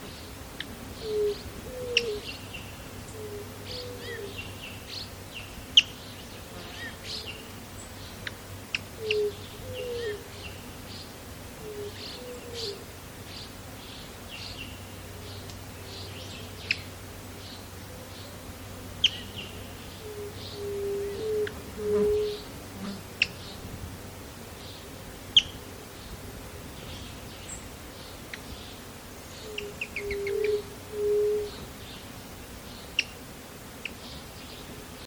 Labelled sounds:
Pearly-vented Tody-Tyrant (Hemitriccus margaritaceiventer)
- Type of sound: calls